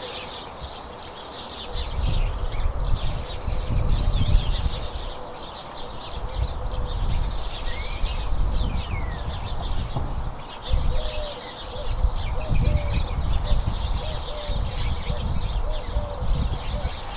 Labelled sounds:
House Sparrow (Passer domesticus)
- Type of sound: call